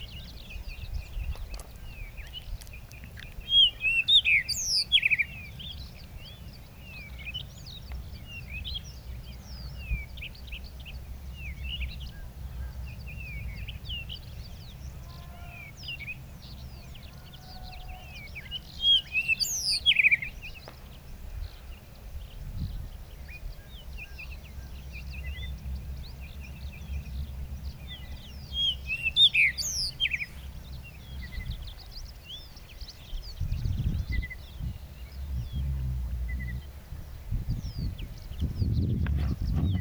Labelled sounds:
Cape Rock Thrush (Monticola rupestris)
- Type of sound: song